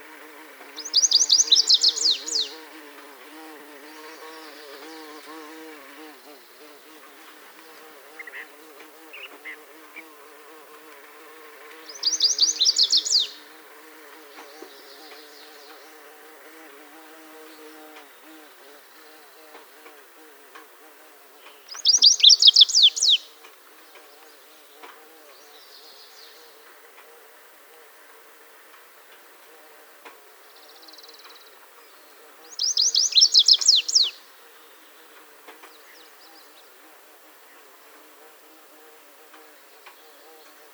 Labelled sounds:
Lazuli Bunting (Passerina amoena)
- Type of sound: song